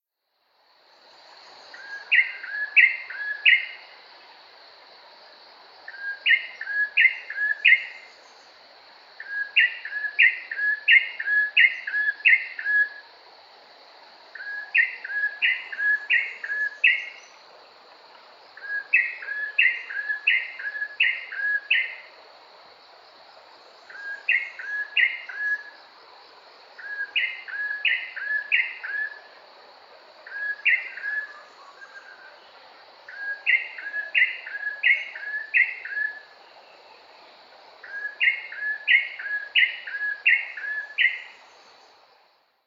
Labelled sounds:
Rufous-tailed Tailorbird (Orthotomus sericeus)
- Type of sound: song
- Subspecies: sericeus
- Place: Mirad Irad Base Camp, Gunung Trus Madi, Sabah, Malaysia
- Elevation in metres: 900
- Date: 2016-07-25 10:04
- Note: Mobile phone recording. Slight high and low pass filters